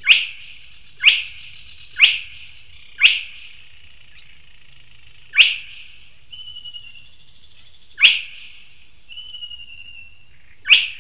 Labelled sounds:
Spotted Crake (Porzana porzana)
- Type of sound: song